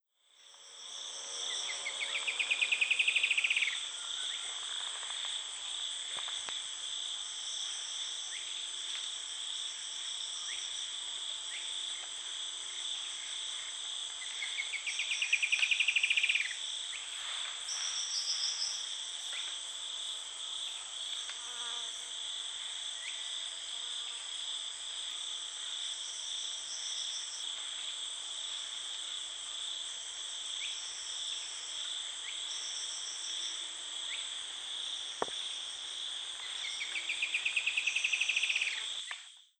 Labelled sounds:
Pygmy Antwren (Myrmotherula brachyura)
- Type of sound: song
- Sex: male
- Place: AM-354, Km 18, Careiro, Amazonas, Brazil
- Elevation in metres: 40
- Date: 2019-03-26 07:45
- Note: Terra firme, forest floor